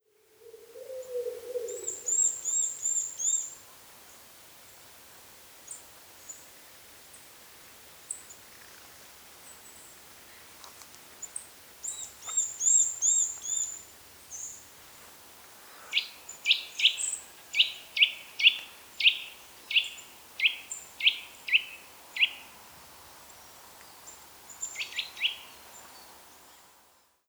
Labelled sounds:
Eurasian Nuthatch (Sitta europaea)
- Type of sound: alarm call, call
- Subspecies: europaea
- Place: Paluküla, Kastre Rural Municipality, Tartu maakond, Estonia
- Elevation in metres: 110
- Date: 2020-08-11 07:00
- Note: HPF, two cuts with interval shortened